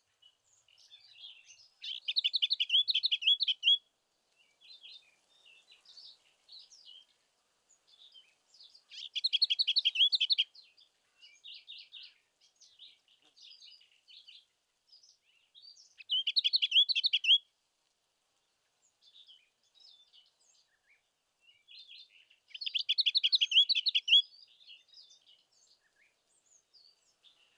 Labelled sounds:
Lesser Whitethroat (Curruca curruca)
- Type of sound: song